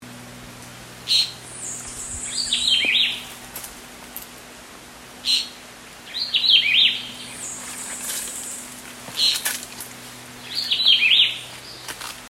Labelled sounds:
Puerto Rican Vireo (Vireo latimeri)
- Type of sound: song
- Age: adult
- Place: Bosque Estatal de Cambalache, Arecibo, Puerto Rico
- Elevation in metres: 30
- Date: 2022-01-29 07:00
- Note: About 15m in tropical forest